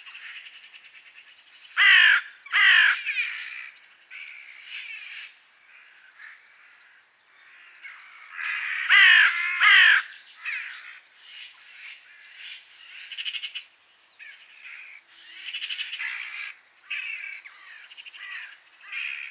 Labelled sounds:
Eurasian Magpie (Pica pica)
- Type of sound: alarm call